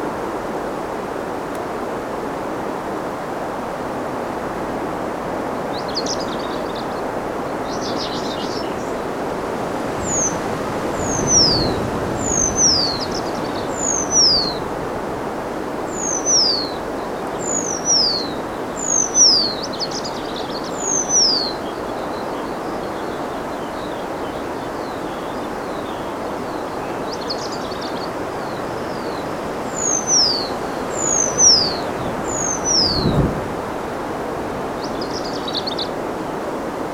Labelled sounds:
Chinese Penduline Tit (Remiz consobrinus)
- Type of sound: song